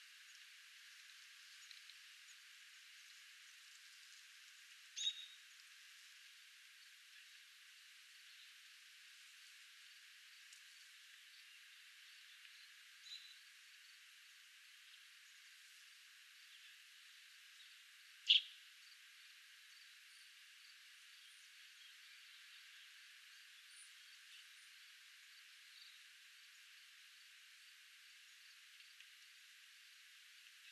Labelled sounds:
American Grey Flycatcher (Empidonax wrightii)
- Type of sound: call